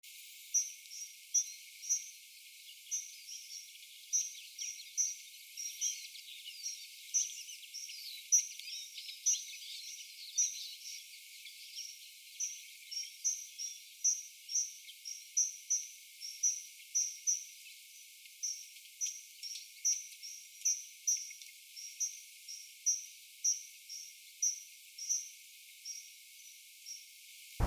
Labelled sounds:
Dunnock (Prunella modularis)
- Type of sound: alarm call
- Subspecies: modularis
- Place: Cheboksary, gorod Cheboksary, Республика Чувашская - Чувашия, Russian Federation
- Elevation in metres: 190
- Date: 2016-09-30 10:00